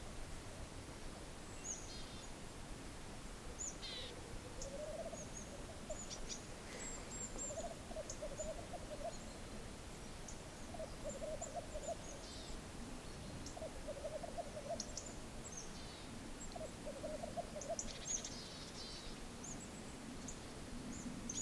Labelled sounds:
Black Grouse (Lyrurus tetrix)
- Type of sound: song